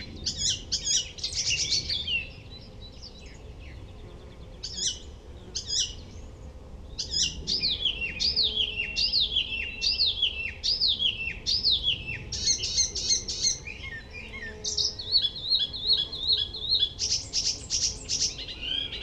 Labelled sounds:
Icterine Warbler (Hippolais icterina)
- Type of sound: song